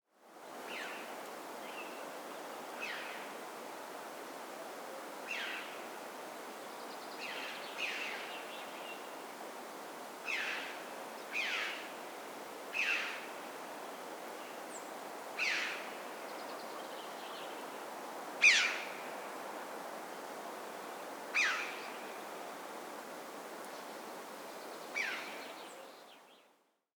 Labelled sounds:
Red-billed Chough (Pyrrhocorax pyrrhocorax)
- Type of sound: flight call
- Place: Khakestar, Razavi Khorasan Province, Iran
- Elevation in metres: 1600
- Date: 2022-05-02 10:15